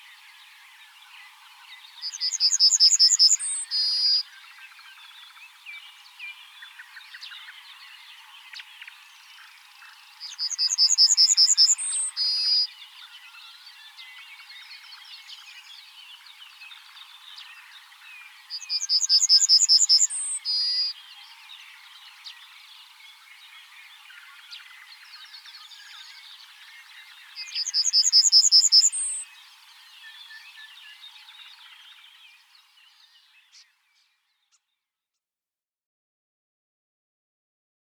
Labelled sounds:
Yellowhammer (Emberiza citrinella)
- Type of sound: song